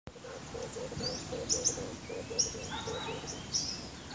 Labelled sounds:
Red Collared Dove (Streptopelia tranquebarica)
- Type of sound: song
- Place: Tambon Sai Ma, Amphoe Mueang Nonthaburi, Chang Wat Nonthaburi, Thailand
- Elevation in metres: 10
- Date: 2018-01-06 15:30